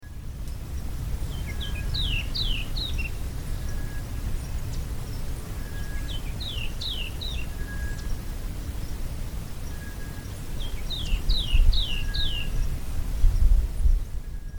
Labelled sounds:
White-browed Scrub Robin (Cercotrichas leucophrys)
- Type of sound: song
- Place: Chaminuka Lodge, Central Province, Zambia
- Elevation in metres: 1100
- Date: 2012-11-17 12:00
- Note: Probably a small bird, singing in a thorn tree in open woodland, not seen. Have definitely heard this before but can't remember what it is!